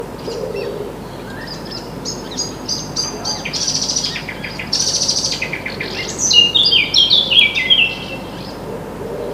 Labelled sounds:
Eurasian Blackcap (Sylvia atricapilla)
- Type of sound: imitation, song
- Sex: male
- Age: adult
- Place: Montpellier, Hérault, Occitanie, France
- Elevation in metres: 40
- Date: 2021-05-31 06:19
- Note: Imitations of blackbird alarm call